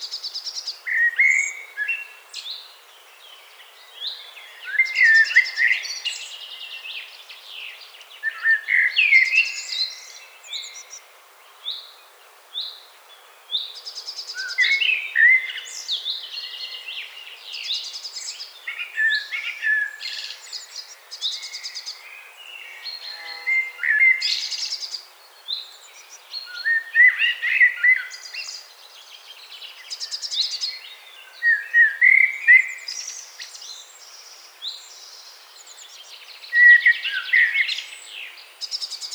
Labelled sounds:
Common Blackbird (Turdus merula)
- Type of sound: song